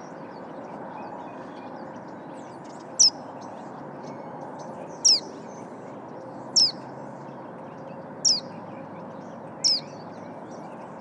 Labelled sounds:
Verdin (Auriparus flaviceps)
- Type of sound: call